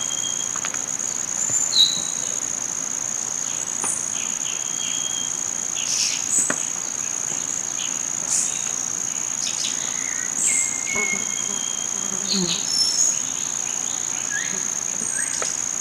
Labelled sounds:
Makira Thrush (Zoothera margaretae)
- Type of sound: song